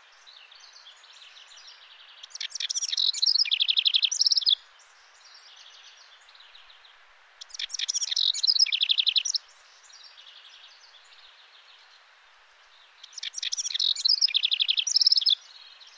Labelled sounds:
House Wren (Troglodytes aedon)
- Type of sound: song